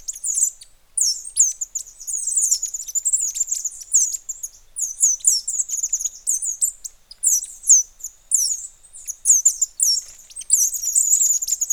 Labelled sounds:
Gilt-edged Tanager (Tangara cyanoventris)